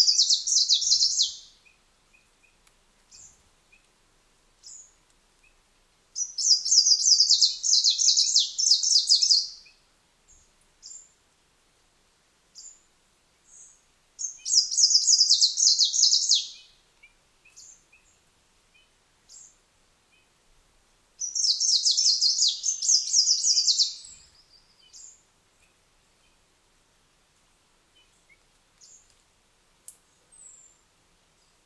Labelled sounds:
Greenish Warbler (Phylloscopus trochiloides)
- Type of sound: song